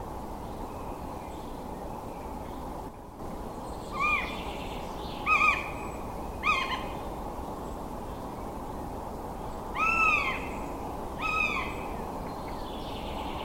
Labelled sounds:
Northern Goshawk (Accipiter gentilis)
- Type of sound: call
- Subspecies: gentilis
- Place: Île de Ré, France
- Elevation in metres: 0
- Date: 2015-04-17 12:00